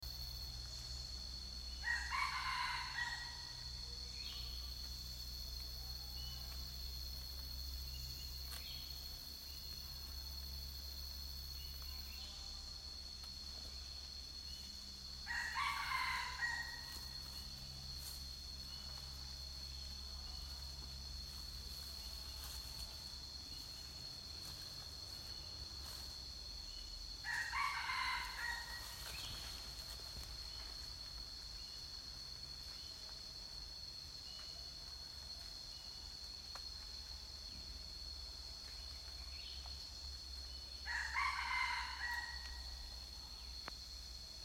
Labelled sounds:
Red Junglefowl (Gallus gallus)
- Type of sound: song
- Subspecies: spadiceus
- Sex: male
- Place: Tambon Mu Si, Amphoe Pak Chong, Chang Wat Nakhon Ratchasima, Thailand
- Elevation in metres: 800
- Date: 2018-09-29 09:20
- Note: Unmodified Iphone voice memo. Distance to bird during recording probably less than 20m. Habitat: primary hill forest. Bird 'sang' intermittently between 7.05 and 9.30 am, with cackling female(s) heard nearby (recording too poor to upload)